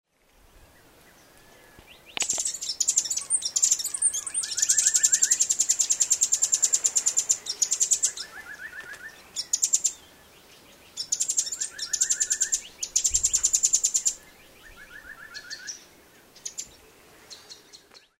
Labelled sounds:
Red-chested Sunbird (Cinnyris erythrocercus)
- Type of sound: call
- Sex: male
- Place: Busongora (near Mweya), Kasese, Western Region, Uganda
- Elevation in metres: 950
- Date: 2019-01-22 16:30